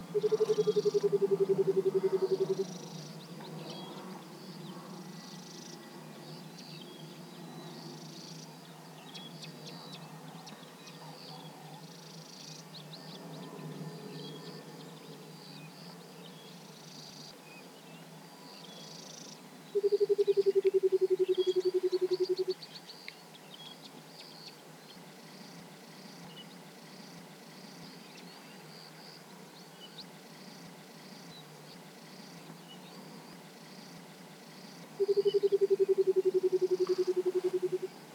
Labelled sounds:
White-browed Coucal (Centropus superciliosus)
- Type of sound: song
- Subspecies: superciliosus
- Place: Near East Gate, Nairobi National Park, Nairobi County, Kenya
- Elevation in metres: 1600
- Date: 2015-12-20 07:30
- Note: Calling from top of dry whistling thorn. Recording extracted from camera video. Amplified and background noise below 100 kHz removed using Audacity